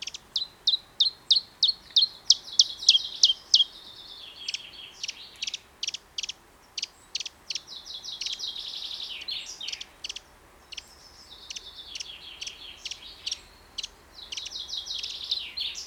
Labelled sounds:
Iberian Chiffchaff (Phylloscopus ibericus)
- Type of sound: song